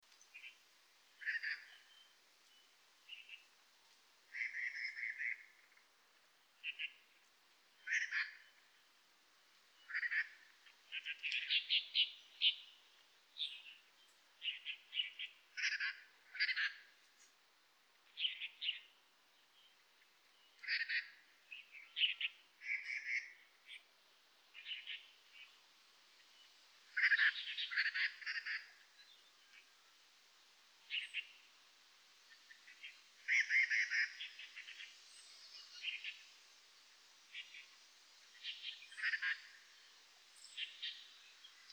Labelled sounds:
Grey Treepie (Dendrocitta formosae)
- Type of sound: call
- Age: adult
- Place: Tianma Mountain, Shanghai, China
- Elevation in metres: 0
- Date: 2020-11-21 07:15